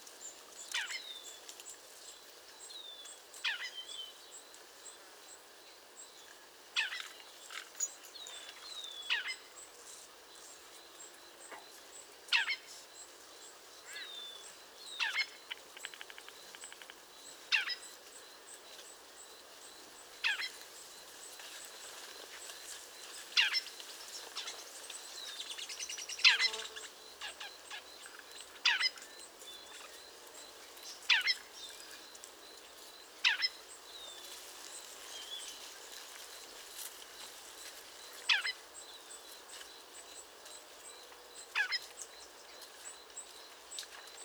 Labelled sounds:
White-throated Towhee (Melozone albicollis)
- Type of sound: call